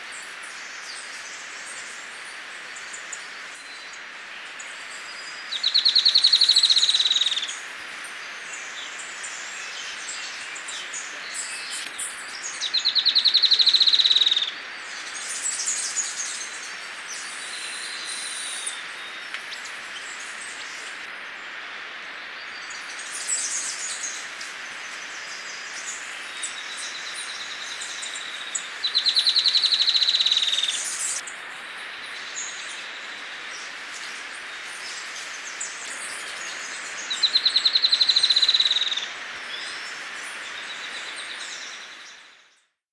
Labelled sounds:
Yellow-breasted Antwren (Herpsilochmus axillaris)
- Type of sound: song